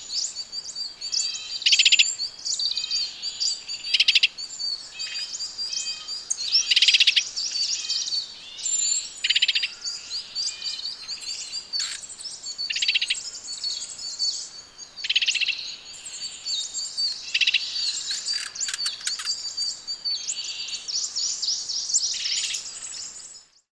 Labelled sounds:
Rusty-tailed Flycatcher (Ficedula ruficauda)
- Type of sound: call